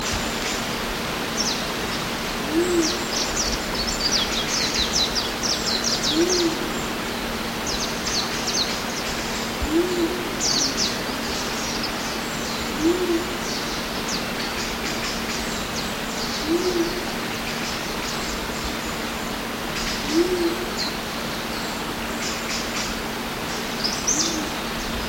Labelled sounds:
Banded Fruit Dove (Ptilinopus cinctus)
- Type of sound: song
- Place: Timor Barat, Gunung Mutis, Indonesia
- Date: 1999-04-26
- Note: Previously published on AVoCet as AV5552. Certainty: slightly less than 100%. ID determined by: not seen. GPS: GoogleEarth